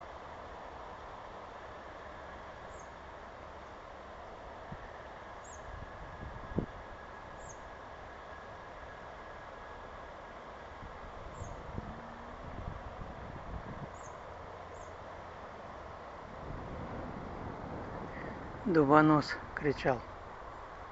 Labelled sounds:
Hawfinch (Coccothraustes coccothraustes)
- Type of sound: flight call
- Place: Cheboksary, gorod Cheboksary, Chuvashia, Russian Federation
- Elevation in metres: 190
- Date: 2013-08-16 07:00